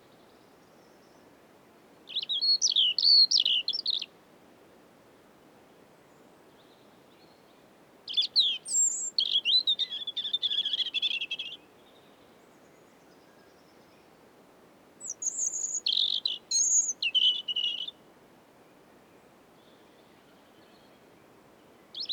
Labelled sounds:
European Robin (Erithacus rubecula)
- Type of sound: song